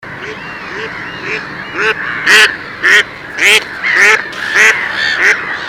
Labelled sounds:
Mallard (Anas platyrhynchos)
- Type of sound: flight call
- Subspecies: platyrhynchos
- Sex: female, male
- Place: Warszawa (near Warsaw), Warszawa, Masovian Voivodeship, Poland
- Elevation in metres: 80
- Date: 2013-04-03 11:00
- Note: Drake following hen